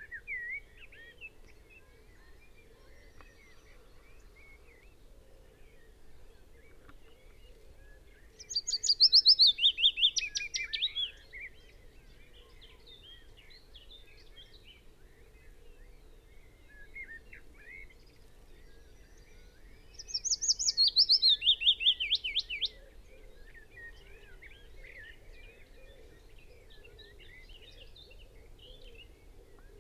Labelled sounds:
Willow Warbler (Phylloscopus trochilus)
- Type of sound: song